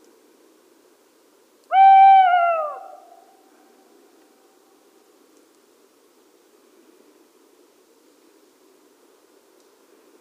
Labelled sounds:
Tawny Owl (Strix aluco)
- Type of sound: call